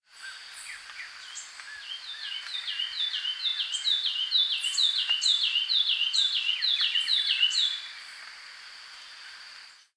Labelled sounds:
Olivaceous Greenlet (Hylophilus olivaceus)
- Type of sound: song
- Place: Abra Patricia road, San Martín, Peru
- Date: 2007-12-31 09:30
- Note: ID certainty 100%. (Archiv. tape 524 side A track 12 seq. A)